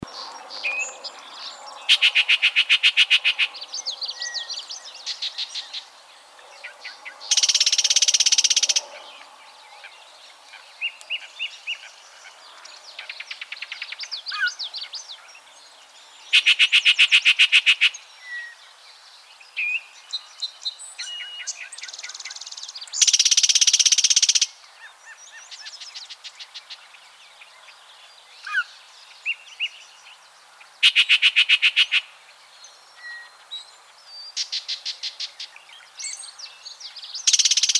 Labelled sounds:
Yellow-breasted Chat (Icteria virens)
- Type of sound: song
- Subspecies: auricollis
- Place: Hidden Valley Nature Center, Riverside, Riverside County, California, United States
- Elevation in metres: 220
- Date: 1999-04-23 08:50